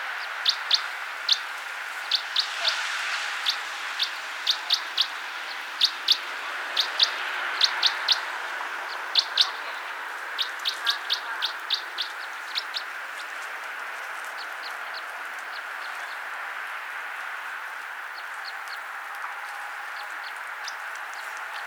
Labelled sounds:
Red Crossbill (Loxia curvirostra)
- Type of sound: call